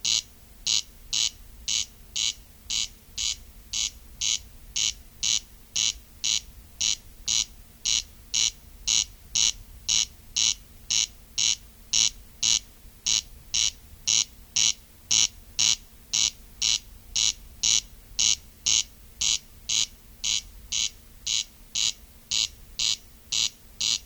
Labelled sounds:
Corn Crake (Crex crex)
- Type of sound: song